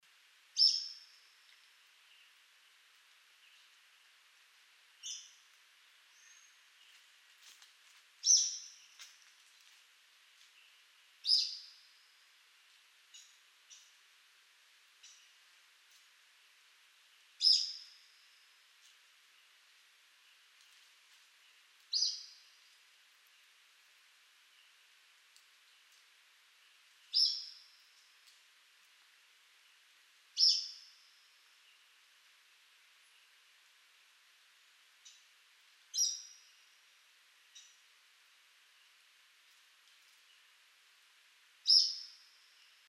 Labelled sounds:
Scaly-throated Foliage-gleaner (Anabacerthia variegaticeps)
- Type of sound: call
- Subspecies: variegaticeps
- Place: Campamento El Triunfo, Chiapas, Mexico
- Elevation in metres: 1900
- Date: 2015-03-24 12:13
- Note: from mid-levels of forest, not seen